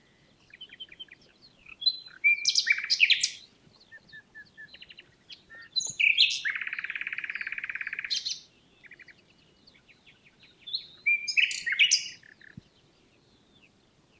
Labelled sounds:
Common Nightingale (Luscinia megarhynchos)
- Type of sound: song